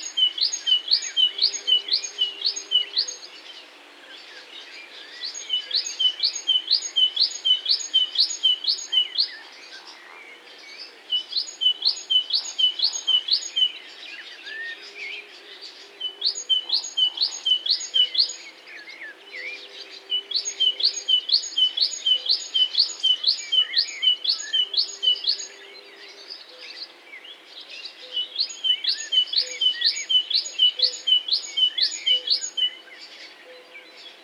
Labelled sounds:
Great Tit (Parus major)
- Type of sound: song